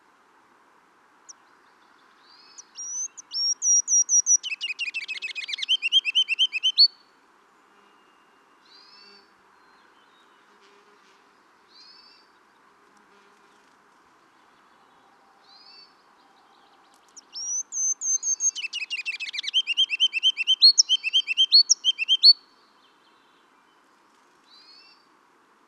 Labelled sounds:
Ruby-crowned Kinglet (Corthylio calendula)
- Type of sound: song